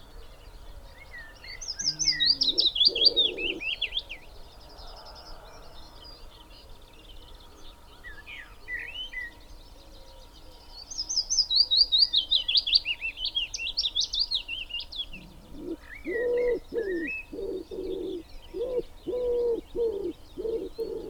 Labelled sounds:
Willow Warbler (Phylloscopus trochilus)
- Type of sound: song